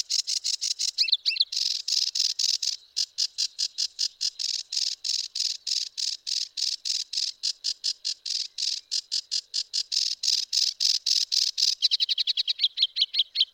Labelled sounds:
Sedge Warbler (Acrocephalus schoenobaenus)
- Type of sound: song